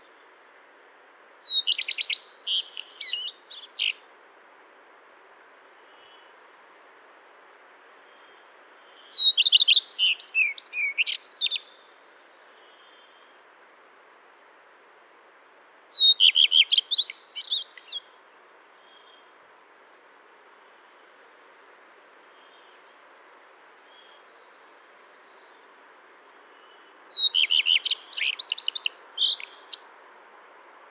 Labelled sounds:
Common Redstart (Phoenicurus phoenicurus)
- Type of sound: song
- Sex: female, male
- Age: adult
- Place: Lierne, Trøndelag, Norway
- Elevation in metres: 440
- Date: 2020-06-09 12:50